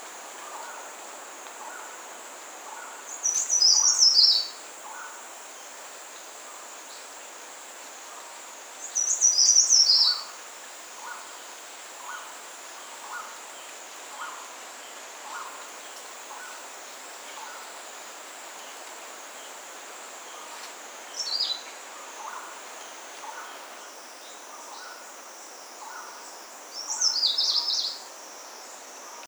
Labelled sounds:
Kloss's Leaf Warbler (Phylloscopus ogilviegranti)
- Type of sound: song